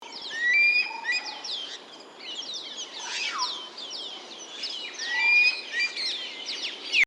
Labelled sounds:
Changeable Hawk-Eagle (Nisaetus cirrhatus)
- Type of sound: call
- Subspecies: limnaeetus
- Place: Singapore Bukit Brown Cemetary, Singapore
- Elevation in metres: 40
- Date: 2017-02-03 18:30
- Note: dark morph perched in tree around parrot pre-roost area. gave this call frequently over a period of 30 minutes. a strong wind was blowing so I have just cut out this small fragment (the calls did not vary)